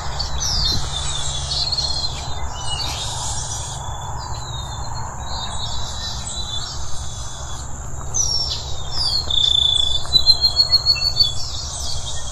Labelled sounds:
Yellow-hooded Blackbird (Chrysomus icterocephalus)